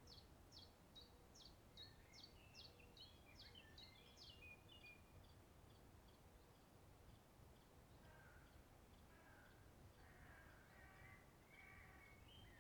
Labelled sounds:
Common Chiffchaff (Phylloscopus collybita)